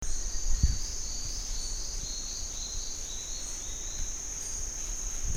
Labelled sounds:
Spot-backed Antbird (Hylophylax naevius)
- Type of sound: song
- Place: Reserva Biologica Colonso-Chalupas, Ecuador
- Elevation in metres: 800
- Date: 2016-05-17 09:00